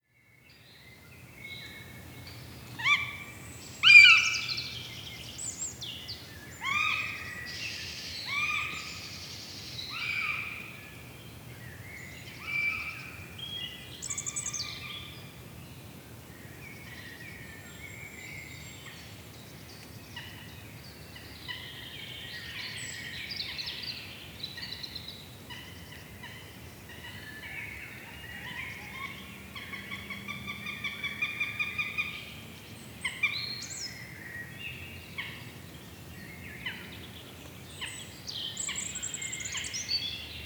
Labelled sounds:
Northern Goshawk (Accipiter gentilis)
- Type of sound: call
- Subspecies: gentilis
- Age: adult
- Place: Naturpark Stromberg-Heuchelberg, Baden-Württemberg, Germany
- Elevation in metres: 400
- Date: 2020-03-28 17:47
- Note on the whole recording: Unattended recording from frequently used forest track in mixed forest. High-pass filter 75 Hz 48 dB, Volume +8 dB. Extract of XC561949. Equipment: Sony PCM-D100. Not exact location due to conservation. Under the wings of Northern Goshawk - Goshawk calls